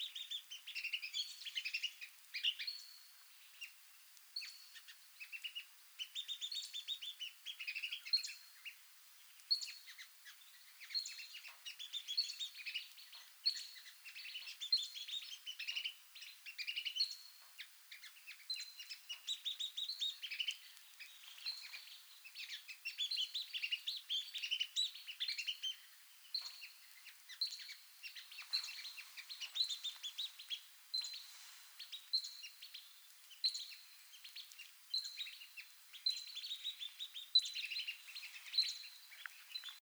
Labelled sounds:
Pygmy Nuthatch (Sitta pygmaea)
- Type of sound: call